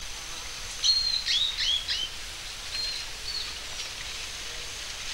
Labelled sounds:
Southern Beardless Tyrannulet (Camptostoma obsoletum)
- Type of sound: song
- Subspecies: pusillum
- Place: Villa Lola area, Bolivar, Venezuela
- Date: 2003-08-08 08:30
- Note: ID certainty 100%. (Archiv. tape 177 side B track 6 seq. A)